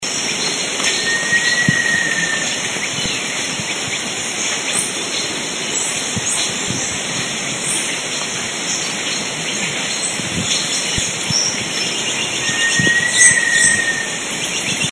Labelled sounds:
Little Tinamou (Crypturellus soui)
- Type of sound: song
- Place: Finca Las Palmas, Alto Orteguaza, Florencia-Caquetá, Colombia
- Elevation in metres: 550
- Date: 2014-04-13 10:00
- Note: Ecotouristic farm Las Palmas, high canyon of Orteguaza river, Florencia, Caquetá Not seen